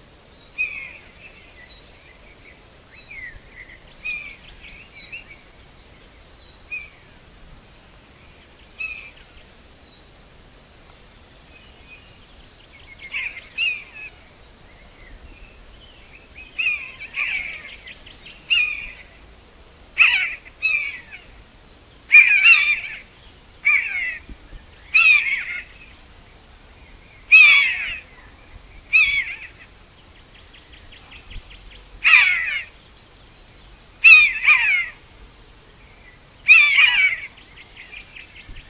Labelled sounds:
Common Buzzard (Buteo buteo)
- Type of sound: flight call